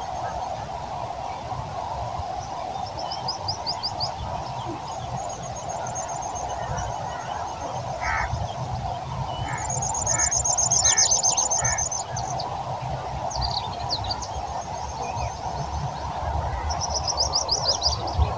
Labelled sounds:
Jerdon's Bush Lark (Mirafra affinis)